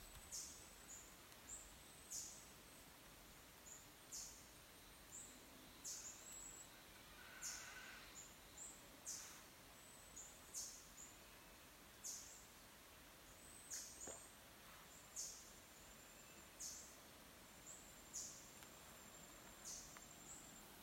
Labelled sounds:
Green Honeycreeper (Chlorophanes spiza)
- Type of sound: call
- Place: Parque Nacional San Lorenzo, Colón, Panamá, Panama
- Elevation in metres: 140
- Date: 2021-04-23 10:30
- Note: Calling from canopy during point count